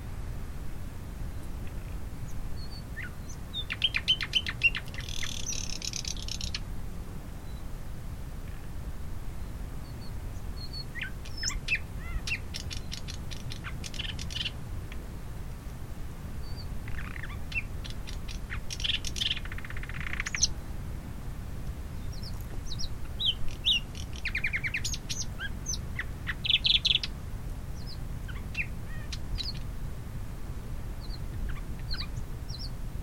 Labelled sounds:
Thrush Nightingale (Luscinia luscinia)
- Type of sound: song